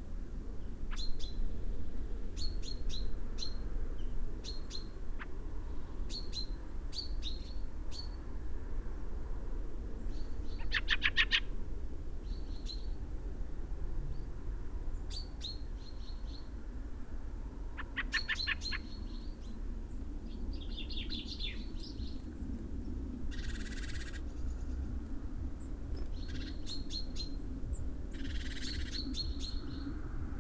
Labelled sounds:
Fieldfare (Turdus pilaris)
- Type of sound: call